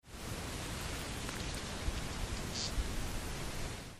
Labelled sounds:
Wren-like Rushbird (Phleocryptes melanops)
- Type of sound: song
- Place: Banhado do Maçarico region, Rio Grande, Rio Grande do Sul, Brazil
- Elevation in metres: 2
- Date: 2011-06-06 07:15
- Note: In bulrush marsh